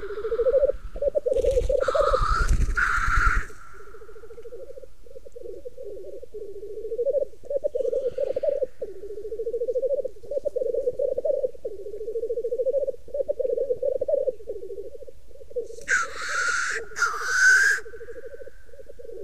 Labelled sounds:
Black Grouse (Lyrurus tetrix)
- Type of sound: song